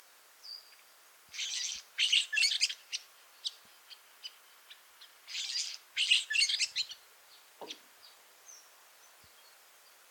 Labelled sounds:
Cape Sugarbird (Promerops cafer)
- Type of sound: call
- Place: Overstrand Local Municipality (near De Kelders), Overberg District Municipality, Western Cape, South Africa
- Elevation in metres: 30
- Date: 2020-03-07 09:00
- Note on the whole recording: - Rode Video Mic Me on iPhone - Noisereduction